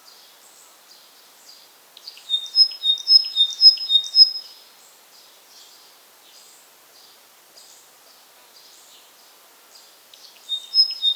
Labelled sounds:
Forest Wagtail (Dendronanthus indicus)
- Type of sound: song